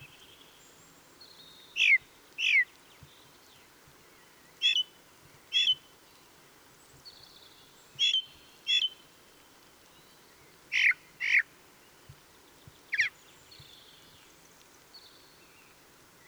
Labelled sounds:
Ring Ouzel (Turdus torquatus)
- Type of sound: song